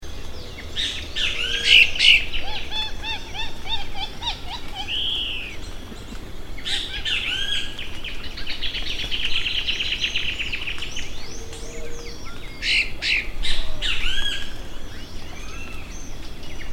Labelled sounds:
Pale-breasted Thrush (Turdus leucomelas)
- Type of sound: call
- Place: Reserva Ecológica de Guapi Açu (REGUA), RJ, Brazil
- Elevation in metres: 30
- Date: 2014-09-24 05:43
- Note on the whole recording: Sporadic harsh scold calls from bird around main wetland pond. Signal amplified a few dB